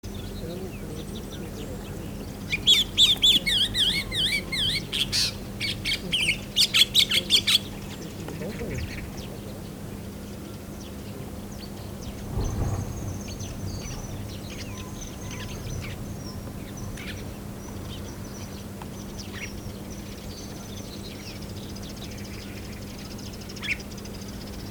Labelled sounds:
Chestnut-cheeked Starling (Agropsar philippensis)
- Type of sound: call, song
- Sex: male
- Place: Khasan, Khasanskiy rayon, Primorskiy kray, Russian Federation
- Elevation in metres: 30
- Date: 2015-05-13 11:00